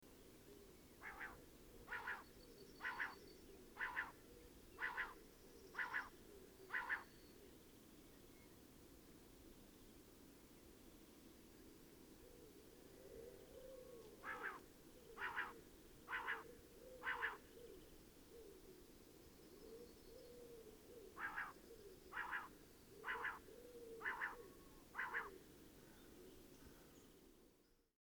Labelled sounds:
Common Quail (Coturnix coturnix)
- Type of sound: call
- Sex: male
- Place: Årebolet, Tibro, Västergötland, Sweden
- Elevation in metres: 120
- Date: 2014-07-20 04:20